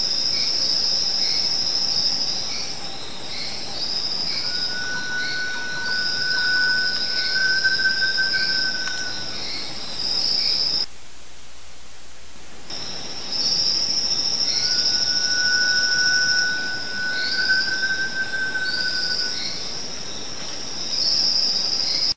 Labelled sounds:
Brazilian Tinamou (Crypturellus strigulosus)
- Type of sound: song